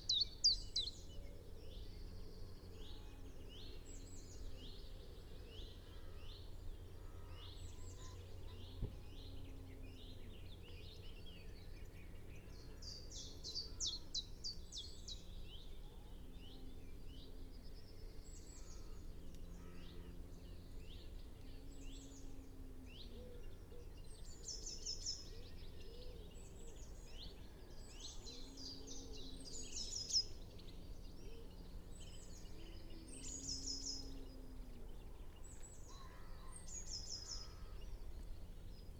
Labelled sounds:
Common Chiffchaff (Phylloscopus collybita)